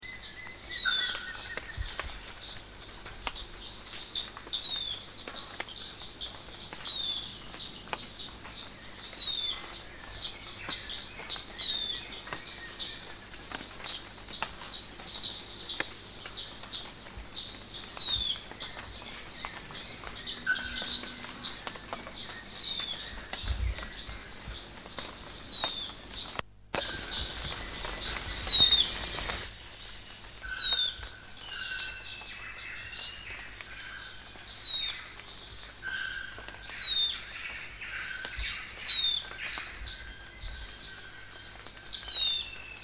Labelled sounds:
Unicolored Antwren (Myrmotherula unicolor)
- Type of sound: song
- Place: Brazil Ubatuba, SP. Folha Seca., Brazil
- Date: 2006-09-21